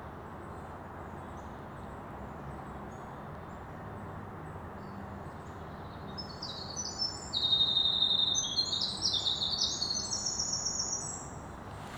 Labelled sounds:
Winter Wren (Troglodytes hiemalis)
- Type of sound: song